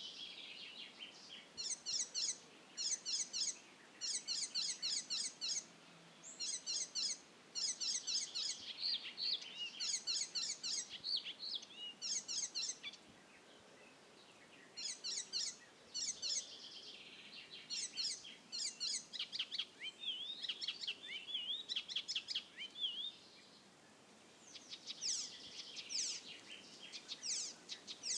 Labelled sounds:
Icterine Warbler (Hippolais icterina)
- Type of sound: song